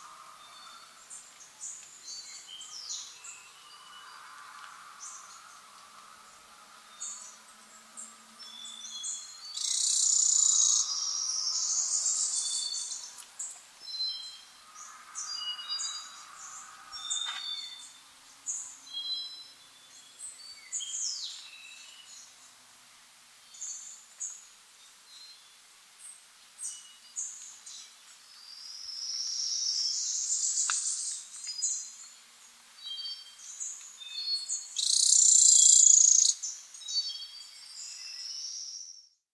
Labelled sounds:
Spotted Barbtail (Premnoplex brunnescens)
- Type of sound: song